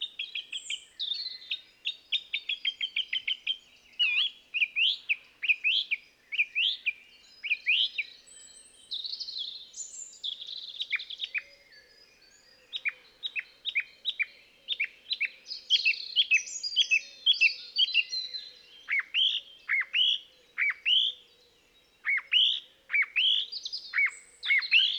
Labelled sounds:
Song Thrush (Turdus philomelos)